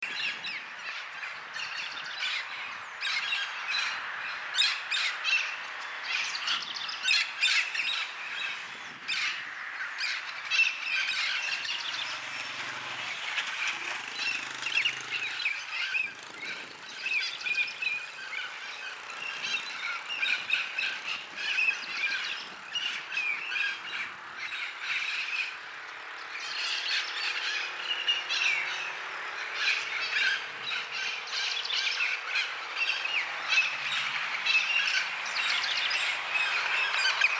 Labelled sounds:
Tucuman Amazon (Amazona tucumana)
- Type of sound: call
- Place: Doctor Manuel Belgrano, Jujuy, Argentina
- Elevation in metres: 1400
- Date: 2017-09-25 08:00
- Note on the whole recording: Flock of about 10 Tucuman Parrots and 20-plus Mitred Parakeets in large trees in front of local ranch. Recorded about 50 meters from major highway with editing to reduce highway noise